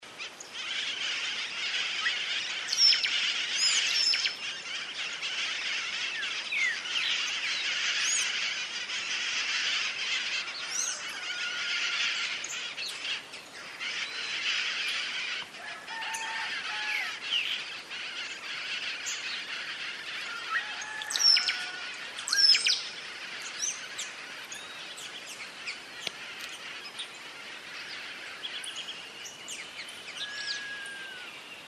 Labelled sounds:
Red-masked Parakeet (Psittacara erythrogenys)
- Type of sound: song
- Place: Carretera Limón - La Victoria, Macará, Loja, Ecuador
- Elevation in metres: 800
- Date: 2011-11-18 08:00